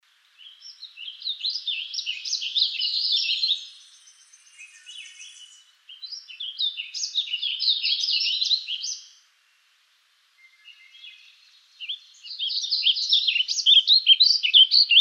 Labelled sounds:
Warbling Vireo (Vireo gilvus)
- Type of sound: song
- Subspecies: swainsoni
- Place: Luyben Mainline Access Road, Liard Highway, British Columbia, Canada
- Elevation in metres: 600
- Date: 2014-06-16 09:02
- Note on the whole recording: Individual No 5 recorded at this location